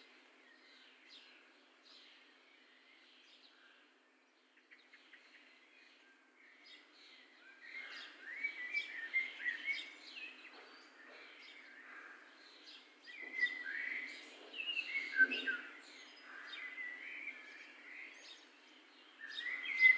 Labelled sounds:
Common Blackbird (Turdus merula)